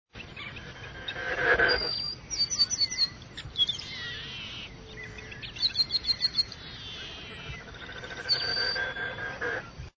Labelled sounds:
South American Snipe (Gallinago paraguaiae)
- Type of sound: flight call
- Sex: male
- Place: Reserva El Cachapé, Chaco -26.54, -59.00, Argentina
- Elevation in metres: 50
- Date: 2000-10-16 08:00
- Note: Sounds of two displaying males during flights in a rainy day. The sounds are produced with the tail feathers